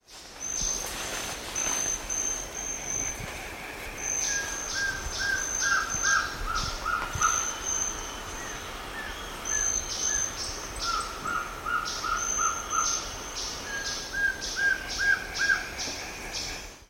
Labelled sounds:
Masked Trogon (Trogon personatus)
- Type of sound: song
- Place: La Escalera, Bolívar, Venezuela
- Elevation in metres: 1400
- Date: 2006-02-11 00:00